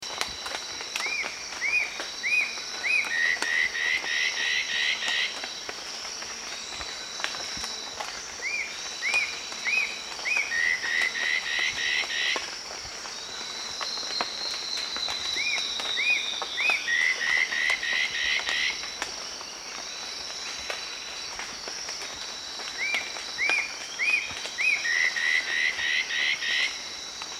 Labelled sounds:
Pearly Antshrike (Megastictus margaritatus)
- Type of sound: song
- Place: Novo Airão, State of Amazonas, Brazil
- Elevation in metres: 70
- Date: 2019-08-08 07:00